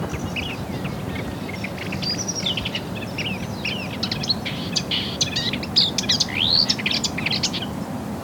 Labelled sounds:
Marsh Warbler (Acrocephalus palustris)
- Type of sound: song
- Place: Antwerpen, Antwerpen, Vlaanderen, Belgium
- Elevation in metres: 0
- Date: 2021-05-13 00:00